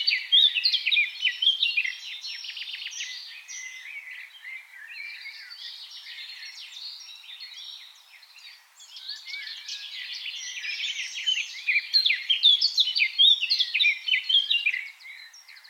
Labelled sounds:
Eurasian Blackcap (Sylvia atricapilla)
- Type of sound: song